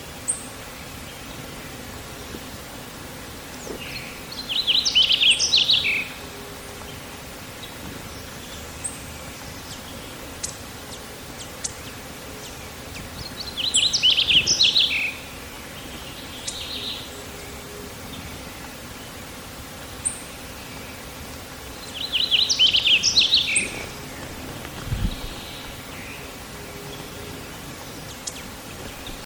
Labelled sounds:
Southern Yellowthroat (Geothlypis velata)
- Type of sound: song